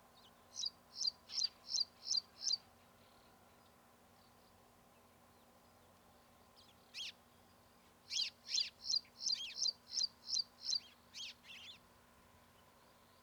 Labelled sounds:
Graceful Prinia (Prinia gracilis)
- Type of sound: alarm call, call, song
- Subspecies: hufufae
- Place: Al Oyun, Al-Ahsa, Eastern Province, Saudi Arabia
- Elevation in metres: 100
- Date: 2021-11-26 06:30